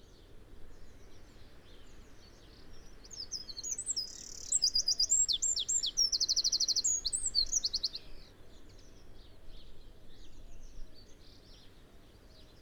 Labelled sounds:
Eurasian Wren (Troglodytes troglodytes)
- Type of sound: song